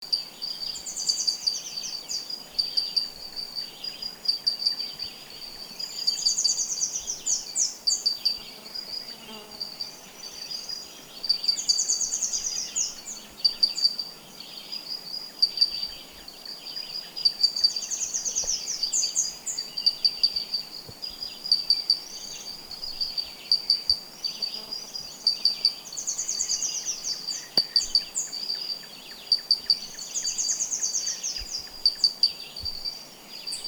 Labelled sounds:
Guira Tanager (Hemithraupis guira)
- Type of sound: song
- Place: Jandaíra, Bahia, Brazil
- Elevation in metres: 130
- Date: 2014-03-24 06:00
- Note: FCF0794 - Fonoteca Casa da Floresta